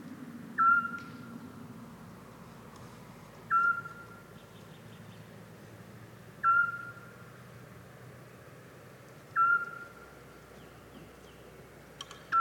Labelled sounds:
Eurasian Scops Owl (Otus scops)